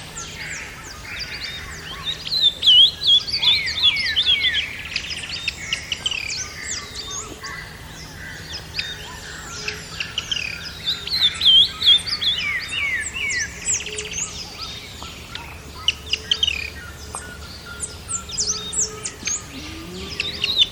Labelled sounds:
Pearly-vented Tody-Tyrant (Hemitriccus margaritaceiventer)
- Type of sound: song